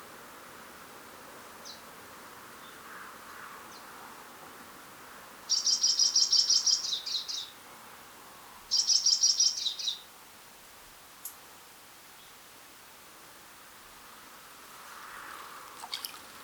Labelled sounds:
Common Waxbill (Estrilda astrild)
- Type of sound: song
- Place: Santiago (near Tavira), Tavira, Faro, Portugal
- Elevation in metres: 10
- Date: 2019-09-17 09:40